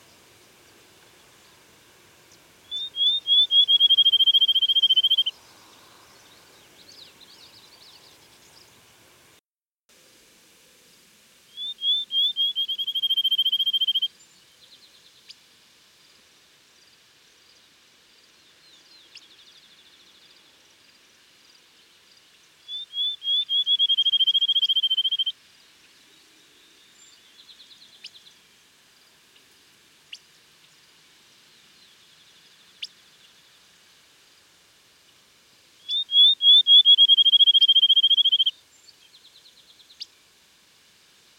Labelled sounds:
Field Sparrow (Spizella pusilla)
- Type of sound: song